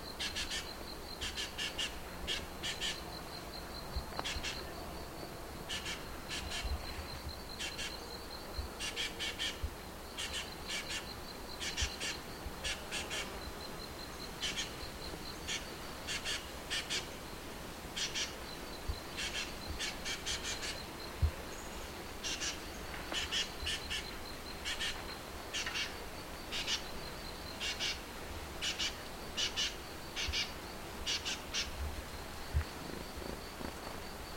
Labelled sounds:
Oak Titmouse (Baeolophus inornatus)
- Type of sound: call